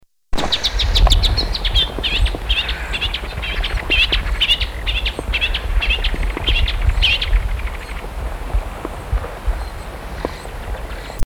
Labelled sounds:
Golden-backed Mountain Tanager (Cnemathraupis aureodorsalis)
- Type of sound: call
- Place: Bosque Unchog, Huanuco, Peru
- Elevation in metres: 3270
- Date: 2003-06-18 10:15